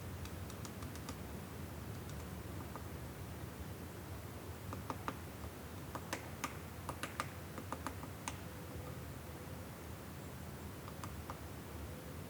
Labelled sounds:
Great Spotted Woodpecker (Dendrocopos major)
- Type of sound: foraging sound